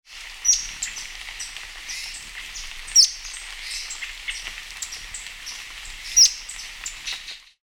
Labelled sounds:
Green Hermit (Phaethornis guy)
- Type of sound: call
- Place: Monte Verde Cloud Forest Reserve, Costa Rica
- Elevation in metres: 1700
- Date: 2013-05-30 11:38
- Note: several in area calling, possible lek